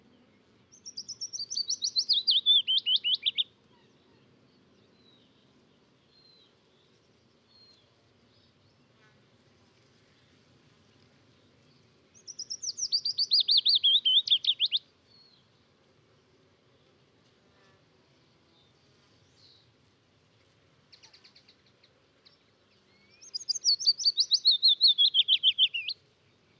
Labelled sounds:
Willow Warbler (Phylloscopus trochilus)
- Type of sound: song
- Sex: male
- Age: adult
- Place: Arrondissement de Commercy (near Lachaussée), Meuse, Grand Est, France
- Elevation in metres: 220
- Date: 2023-06-05 11:00
- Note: HPF 750 Hz -6dB, +6dB